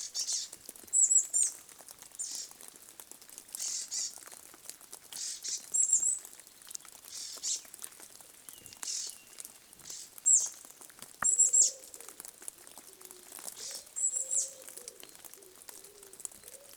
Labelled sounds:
Coal Tit (Periparus ater)
- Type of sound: call